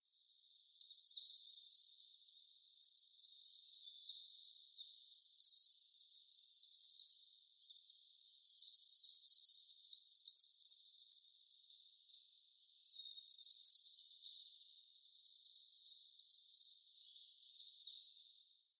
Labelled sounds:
Coal Tit (Periparus ater)
- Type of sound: song
- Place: Riesewohld, Dithmarschen, Schleswig-Holstein, Germany
- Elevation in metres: 23
- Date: 2008-04-07
- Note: in mixed dedicuous forest, two males in competition